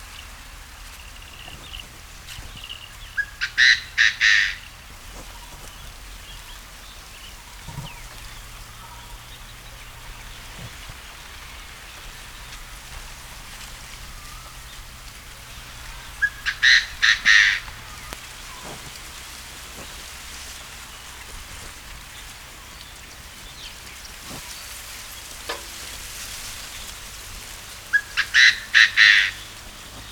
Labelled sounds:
Chinese Francolin (Francolinus pintadeanus)
- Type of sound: call
- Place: Bang Phra, Si Racha District, Chon Buri, Thailand
- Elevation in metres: 40
- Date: 2021-01-30 08:30